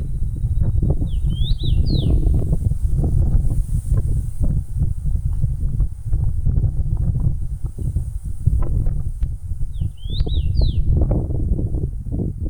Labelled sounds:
Common Rosefinch (Carpodacus erythrinus)
- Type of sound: song
- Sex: male
- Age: adult
- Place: Hubei, China
- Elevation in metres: 2800
- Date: 2023-05-13 08:01